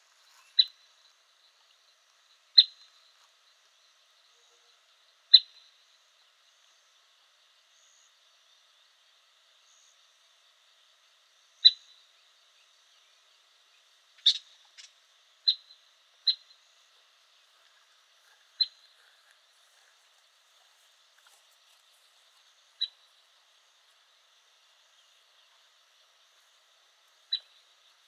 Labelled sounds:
Scissor-tailed Flycatcher (Tyrannus forficatus)
- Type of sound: call
- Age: adult
- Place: Chase State Fishing Lake, Chase County, Kansas, United States
- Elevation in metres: 380
- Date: 2023-05-23 20:49
- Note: vesper calling